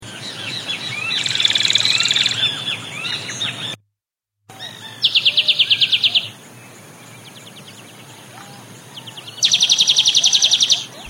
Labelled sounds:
Unicolored Blackbird (Agelasticus cyanopus)
- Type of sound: song
- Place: Santa Rosa; at km 5 along road to Riberalta, Beni, Bolivia
- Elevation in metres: 200
- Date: 1998-02-23 10:43
- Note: Marsh